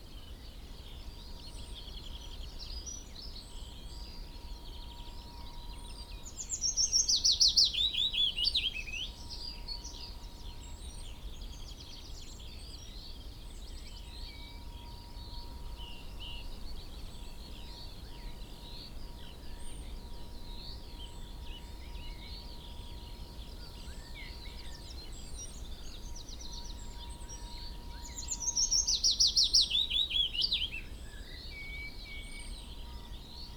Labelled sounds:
Willow Warbler (Phylloscopus trochilus)
- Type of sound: song